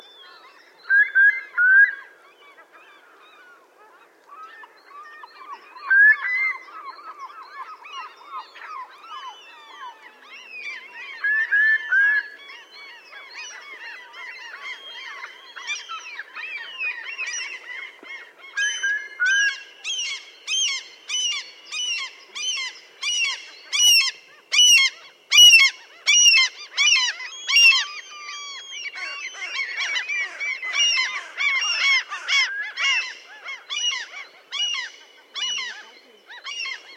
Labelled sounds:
Eurasian Curlew (Numenius arquata)
- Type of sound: call
- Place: Brensholmen ferry quay, Tromsø, Troms, Norway
- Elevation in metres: 0
- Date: 2016-04-10 07:30
- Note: Bird calling on shoreline, H5 and telinga pro-X 3.5mm PIP mic